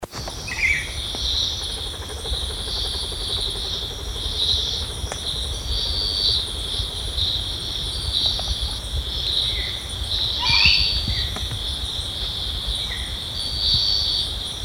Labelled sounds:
Yellow-bibbed Lory (Lorius chlorocercus)
- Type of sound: call
- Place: Baranaigasi Ridge, Makira, Solomon Islands
- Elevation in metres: 900
- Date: 2006-11-29 19:00
- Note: Not seen. Tape ref. B 17